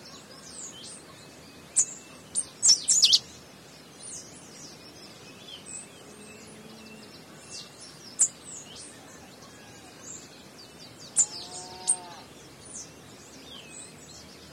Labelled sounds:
Pale-headed Brushfinch (Atlapetes pallidiceps)
- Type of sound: subsong